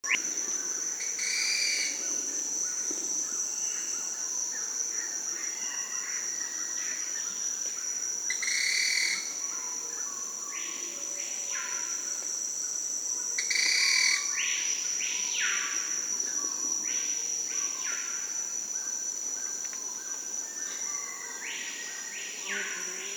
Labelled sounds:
Helmeted Pygmy Tyrant (Lophotriccus galeatus)
- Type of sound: call, song
- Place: Cristalino Jungle Lodge, MT, Brazil
- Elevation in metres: 260
- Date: 2003-04-06 07:18
- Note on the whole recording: terra firme forest with bamboo - natural and after playback